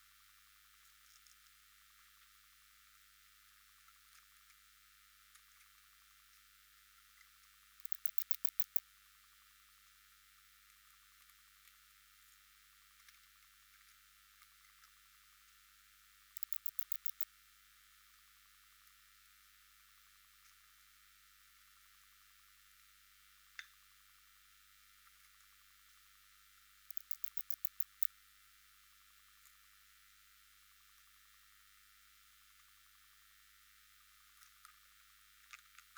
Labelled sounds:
Dodecanese Bright Bush-cricket (Poecilimon deplanatus)
- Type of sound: calling song